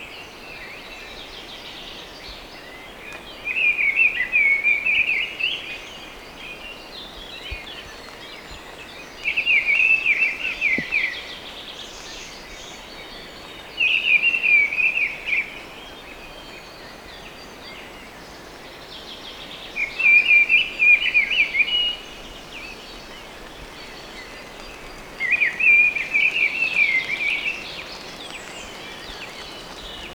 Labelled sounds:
Mistle Thrush (Turdus viscivorus)
- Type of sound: song